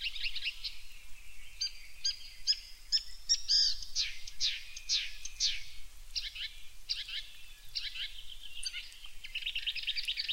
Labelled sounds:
Garganey (Spatula querquedula)
- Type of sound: call